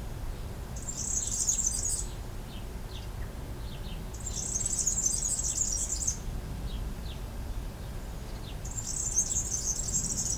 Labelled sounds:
European Serin (Serinus serinus)
- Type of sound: song